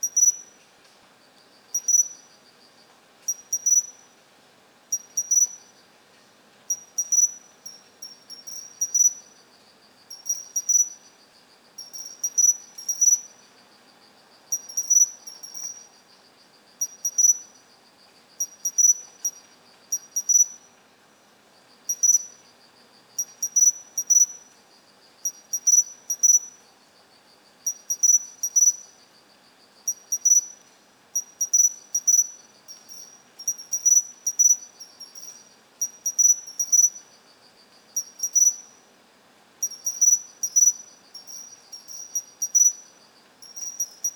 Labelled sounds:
Xenogryllus marmoratus
- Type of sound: calling song